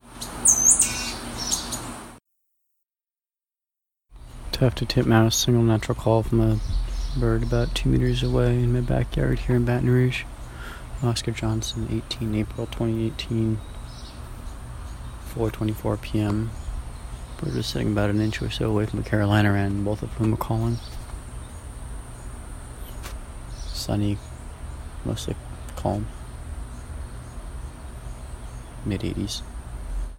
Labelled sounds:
Tufted Titmouse (Baeolophus bicolor)
- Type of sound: call
- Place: Wiltz Drive, Baton Rouge, East Baton Rouge Parish, Louisiana, United States
- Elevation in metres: 20
- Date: 2018-04-18 16:30